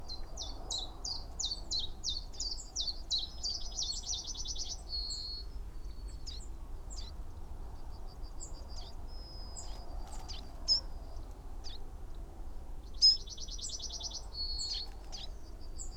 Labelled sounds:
Common Chiffchaff (Phylloscopus collybita)
- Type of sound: call, song, bill snaps, hatchling or nestling
- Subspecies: collybita
- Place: Ryedale District (near Helperthorpe), North Yorkshire, England, United Kingdom
- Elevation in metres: 80
- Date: 2022-07-19 07:04